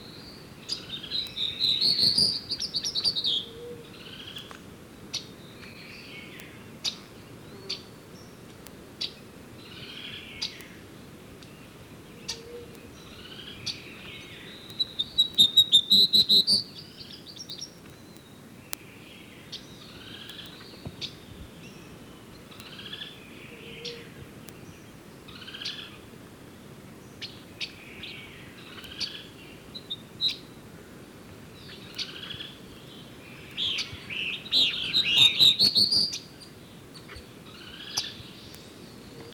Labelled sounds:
Grey-and-gold Warbler (Myiothlypis fraseri)
- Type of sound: duet